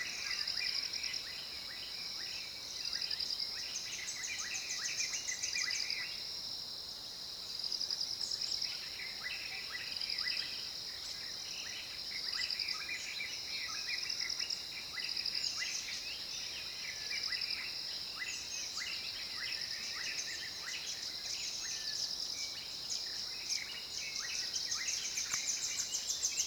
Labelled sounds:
Velvet-fronted Nuthatch (Sitta frontalis)
- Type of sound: song